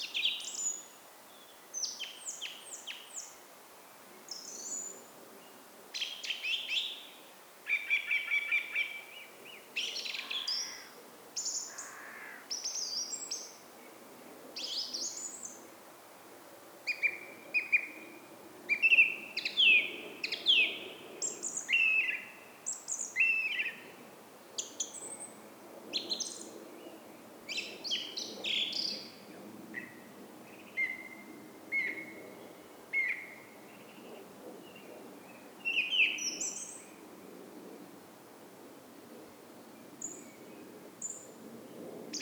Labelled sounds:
Song Thrush (Turdus philomelos)
- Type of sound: song